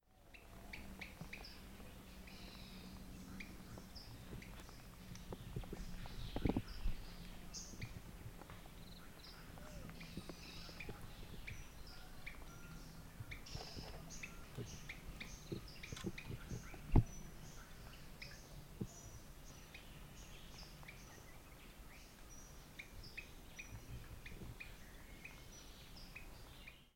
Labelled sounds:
Radde's Warbler (Phylloscopus schwarzi)
- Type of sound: call
- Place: Cát Tiên National Park, Tân Phú, Dong Nai, Vietnam
- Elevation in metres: 140
- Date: 2019-12-27 08:00
- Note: Quiet 'plipping' calls of bird showing very nicely whilst foraging in open, scrubby bushes in small clearing along track from HQ to Crocodile Lake